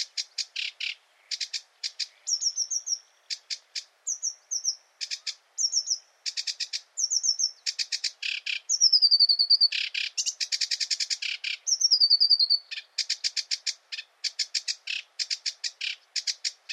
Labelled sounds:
Sedge Warbler (Acrocephalus schoenobaenus)
- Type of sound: song